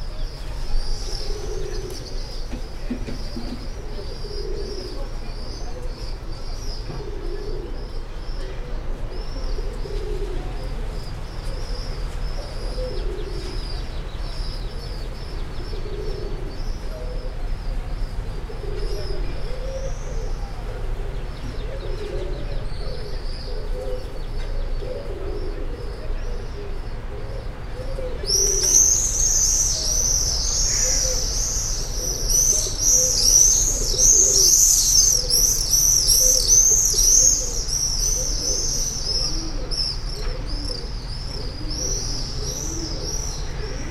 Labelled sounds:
Common Swift (Apus apus)
- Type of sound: flight call